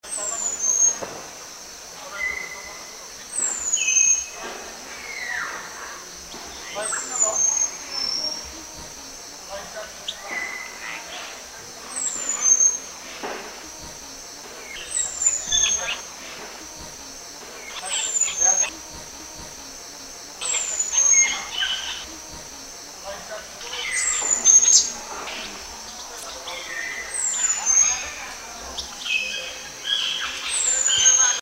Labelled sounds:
Small Niltava (Niltava macgrigoriae)
- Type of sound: song
- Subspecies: signata
- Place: Nameri Eco Camp, Potasali, Assam, India
- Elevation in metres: 100
- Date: 2012-11-26 16:00
- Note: Singing at the edge of some trees near the lodge